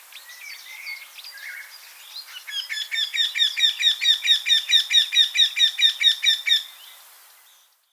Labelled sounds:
Eurasian Wryneck (Jynx torquilla)
- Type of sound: song
- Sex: male
- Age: adult
- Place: Murnauer Moos (near Murnau am Staffelsee), Garmisch-Partenkirchen, Upper Bavaria, Bavaria, Germany
- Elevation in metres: 600